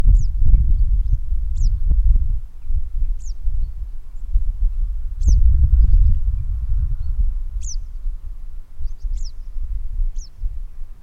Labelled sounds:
Citrine Wagtail (Motacilla citreola)
- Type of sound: flight call
- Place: Busör, Halland County, Sweden
- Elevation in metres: 10
- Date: 2019-09-22 12:30
- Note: Migrating south